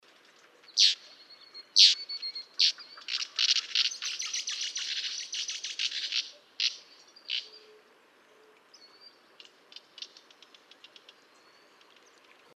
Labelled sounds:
Green Kingfisher (Chloroceryle americana)
- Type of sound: call
- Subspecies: hachisukai
- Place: Presa Chiculi, Rio Yaqui, Sonora, Mexico
- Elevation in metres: 40
- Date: 2014-12-12 07:48
- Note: interaction of two birds, presumably over feeding territory; chewt, chatter, and chweek calls (Pieplow East p 227)